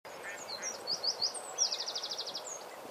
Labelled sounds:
Eurasian Wren (Troglodytes troglodytes)
- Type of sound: song
- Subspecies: indigenus
- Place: Howick, Northumberland, United Kingdom
- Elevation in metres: 19